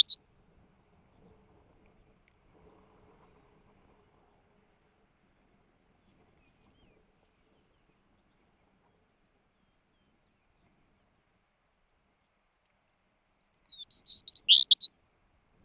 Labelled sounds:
Smith's Longspur (Calcarius pictus)
- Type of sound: song